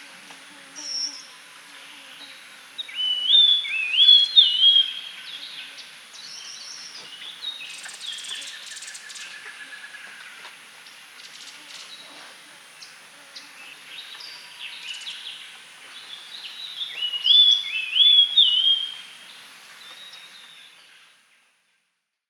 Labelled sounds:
Grey-headed Babbler (Stachyris poliocephala)